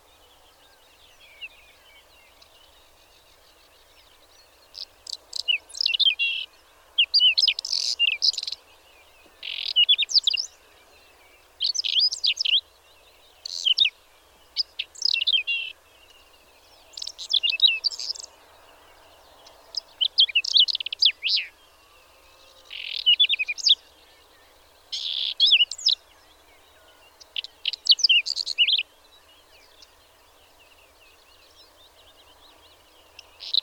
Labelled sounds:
Whinchat (Saxicola rubetra)
- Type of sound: song